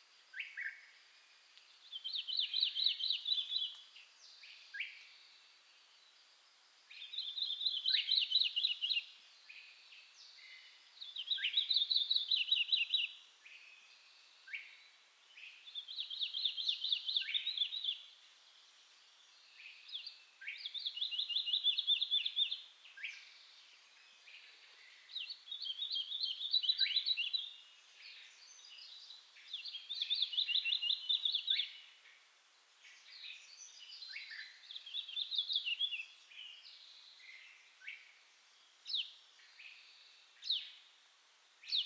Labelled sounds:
Painted Whitestart (Myioborus pictus)
- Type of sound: dawn song